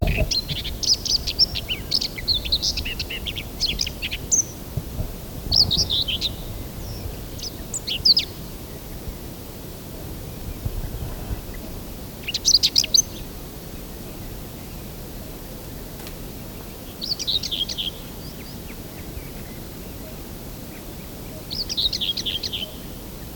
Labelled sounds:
Common Whitethroat (Curruca communis)
- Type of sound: song
- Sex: male
- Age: adult
- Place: Fânațe, Band, Mureș County, Romania
- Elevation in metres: 380
- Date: 2022-05-21 09:35